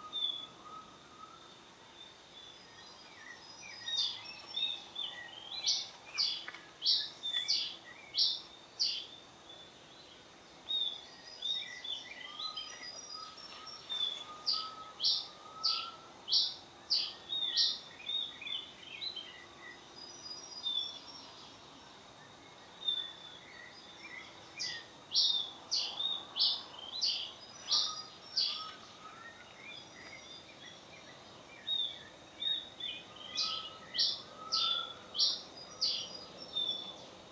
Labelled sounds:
Red Pileated Finch (Coryphospingus cucullatus)
- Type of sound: song